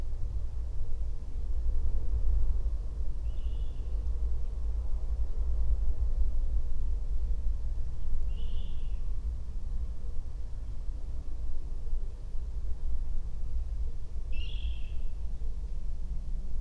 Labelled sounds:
Water Rail (Rallus aquaticus)
- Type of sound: flight call, nocturnal flight call
- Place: Copper Lane, Meath, County Meath, Ireland
- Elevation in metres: 90
- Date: 2023-05-18 01:30